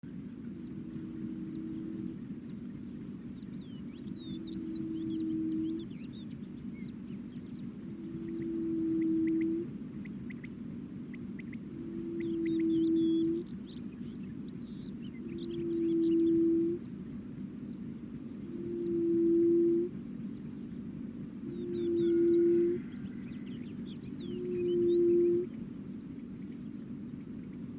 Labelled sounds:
Common Buttonquail (Turnix sylvaticus)
- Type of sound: song
- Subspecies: sylvaticus
- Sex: female
- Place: sidi moussa-oualidia, el jadida, marruecos, Morocco
- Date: 2017-06-20
- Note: Sesión de canto 2 de una hembra de torillo no demasiado activa vocalmente y que además se cambiaba mucho de lugar al cantar. El torillo andaluz tiene una interesante inversión en los papeles sexuales poco frecuente en las aves, ya que la hembra, que es más colorida y casi un tercio mayor que el macho, canta y defiende el territorio mientras que él es quien incuba y cuida de los polluelos